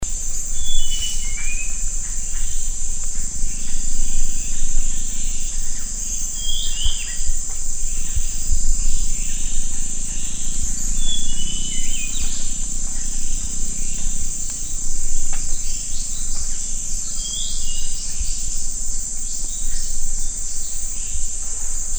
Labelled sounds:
Sulawesi Blue Flycatcher (Cyornis omissus)
- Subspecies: omissus
- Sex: male
- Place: Pulau Batudaka, Togian Islands, nr Unauna, Indonesia
- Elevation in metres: 60
- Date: 2011-06-21